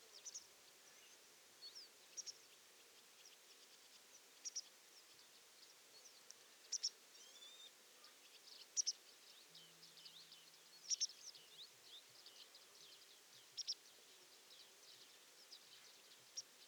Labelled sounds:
White Wagtail (Motacilla alba)
- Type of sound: flight call
- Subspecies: personata
- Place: Zavkhan, Uvs, Mongolia
- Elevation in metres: 1100
- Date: 2022-09-05 18:30